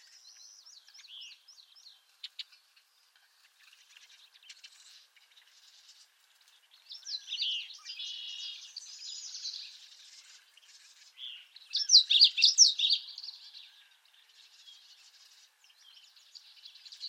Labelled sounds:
Common Yellowthroat (Geothlypis trichas)